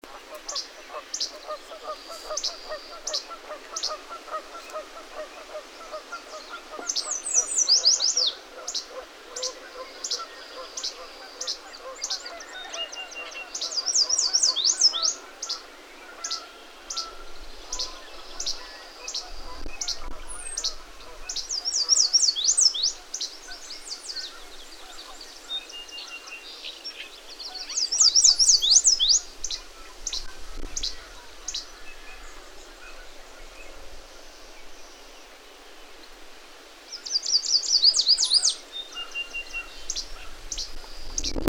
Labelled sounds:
Least Flycatcher (Empidonax minimus)
- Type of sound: song
- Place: 3 km south of Fishing Lake, SK, Canada
- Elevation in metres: 3
- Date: 2013-06-04 09:23